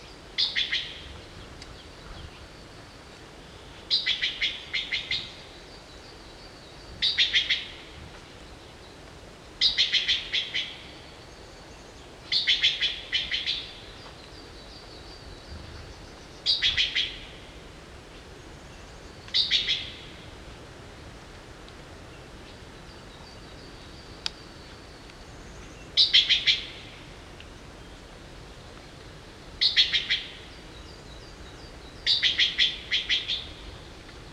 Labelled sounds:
Yellow-billed Blue Magpie (Urocissa flavirostris)
- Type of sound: call